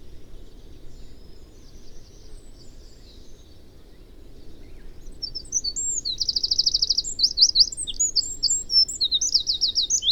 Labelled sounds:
Eurasian Wren (Troglodytes troglodytes)
- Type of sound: song